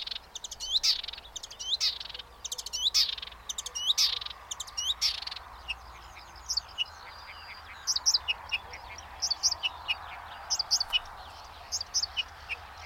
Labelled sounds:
Blyth's Reed Warbler (Acrocephalus dumetorum)
- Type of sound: song